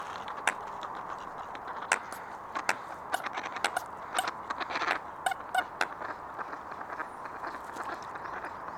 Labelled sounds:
American Coot (Fulica americana)
- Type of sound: call
- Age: adult
- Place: Burnaby Lake Regional Park, British Columbia, Canada
- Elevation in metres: 10
- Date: 2019-11-11 09:00